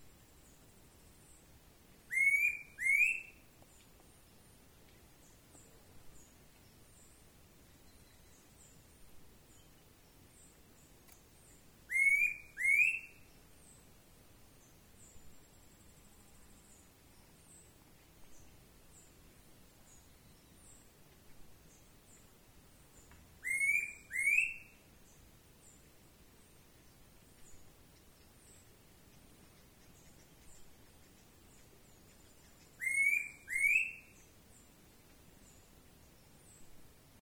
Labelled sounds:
Santa Marta Antpitta (Grallaria bangsi)
- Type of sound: song